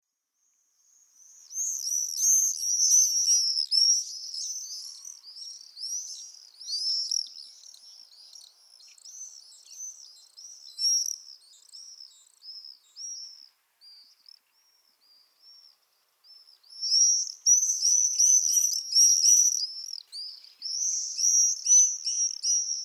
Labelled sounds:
Common Swift (Apus apus)
- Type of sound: flight call
- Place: Stange, Hedmark, Norway
- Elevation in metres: 150
- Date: 2013-06-01 21:30